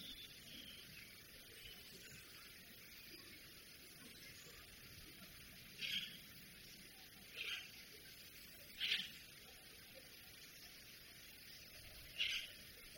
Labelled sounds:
Greater Yellownape (Chrysophlegma flavinucha)
- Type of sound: call